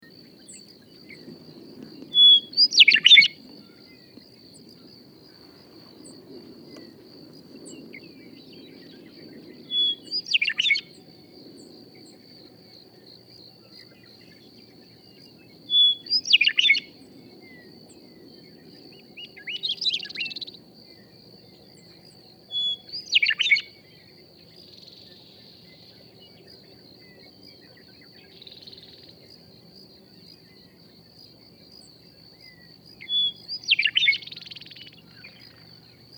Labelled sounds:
Western Meadowlark (Sturnella neglecta)
- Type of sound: song
- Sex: female, male
- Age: adult
- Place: Meiss Rd-middle, Sacramento County, California, United States
- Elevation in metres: 70
- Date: 2020-03-31 09:58
- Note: Here is another individual male at first singing solo (1st three songs); then at 19 sec a different, distant male sings with female duet. The first bird sings again and now a female rattles and moves closer (25 sec), moves still closer and rattles (29 sec), then duets with the male at 34 sec. Did the female move in to duet with the male in response to the other pair duetting? Could be